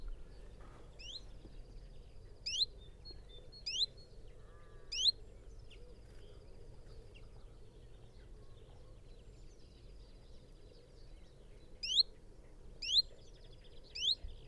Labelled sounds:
Common Chiffchaff (Phylloscopus collybita)
- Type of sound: call
- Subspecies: collybita
- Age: adult
- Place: Ryedale District (near Helperthorpe), North Yorkshire, England, United Kingdom
- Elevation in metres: 80
- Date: 2022-04-25 05:41
- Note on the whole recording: Chiffchaff call ... dpa 4060s in parabolic to MixPre3 ... not edited ... background noise ... bird visiting nest